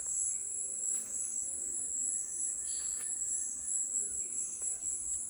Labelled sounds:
Ocellated Woodcreeper (Xiphorhynchus ocellatus)
- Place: Manacapuru, Amazonas, Brazil
- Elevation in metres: 30
- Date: 2020-12-27 15:00